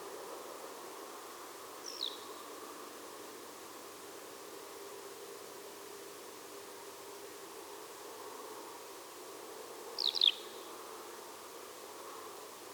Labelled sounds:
Eurasian Skylark (Alauda arvensis)
- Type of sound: flight call, nocturnal flight call
- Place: Tjele, Viborg Municipality, Central Denmark Region, Denmark
- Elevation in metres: 10
- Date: 2022-10-09 00:00